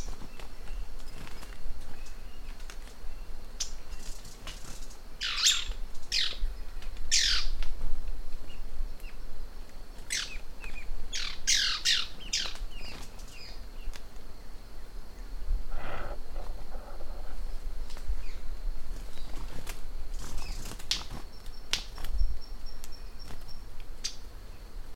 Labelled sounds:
White-bearded Manakin (Manacus manacus)
- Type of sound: call